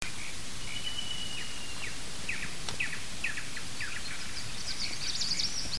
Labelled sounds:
Common Bush Tanager (Chlorospingus flavopectus)
- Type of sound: Lekking Song
- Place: Lepipuerto, Serrania de los Yariguies, Colombia
- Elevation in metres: 2900